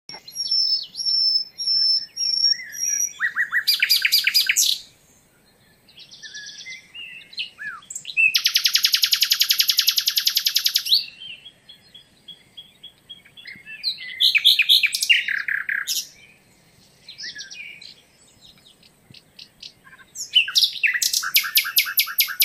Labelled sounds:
Common Nightingale (Luscinia megarhynchos)
- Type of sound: song
- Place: Brandenburg (near Spreenhagen), Brandenburg, Germany
- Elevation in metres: 40
- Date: 2017-04-23 05:25